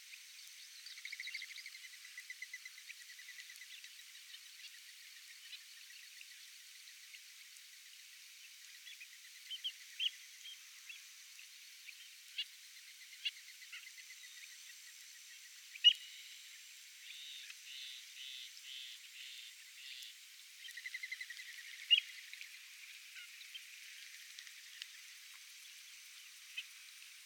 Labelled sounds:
Mourning Dove (Zenaida macroura)
- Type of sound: wing beats
- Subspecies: marginella
- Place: Willcox, Cochise County, Arizona, United States
- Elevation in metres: 1300
- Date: 2019-08-16 06:54